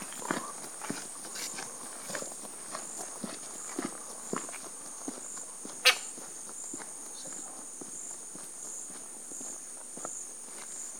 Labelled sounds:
Azure-naped Jay (Cyanocorax heilprini)
- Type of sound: call